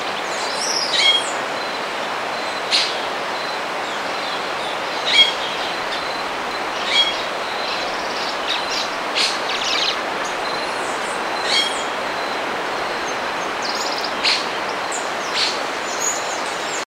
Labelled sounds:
Black-headed Saltator (Saltator atriceps)
- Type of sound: song